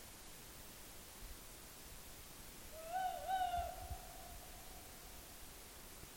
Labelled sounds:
Boreal Owl (Aegolius funereus)
- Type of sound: call
- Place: Gmina Gródek, białostocki, Podlaskie Voivodeship, Poland
- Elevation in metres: 160
- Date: 2017-04-22 22:00